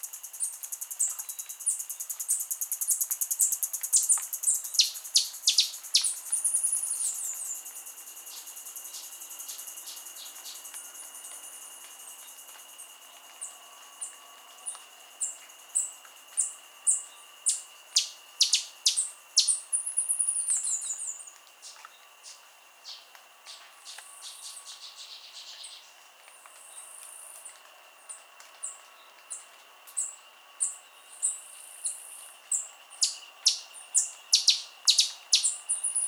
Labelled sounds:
Common Bush Tanager (Chlorospingus flavopectus)
- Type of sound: song